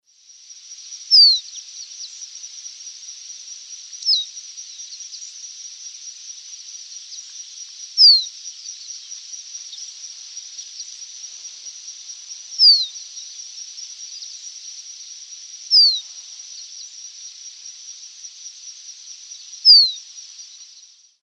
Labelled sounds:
Dark-throated Seedeater (Sporophila ruficollis)
- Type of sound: song
- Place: Puente Barral, 25 de Mayo, Buenos Aires, Argentina
- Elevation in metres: 25
- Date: 2006-04-02